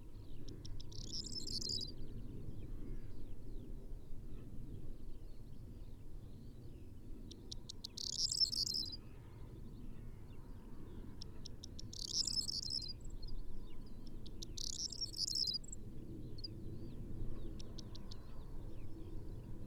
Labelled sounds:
Corn Bunting (Emberiza calandra)
- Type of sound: song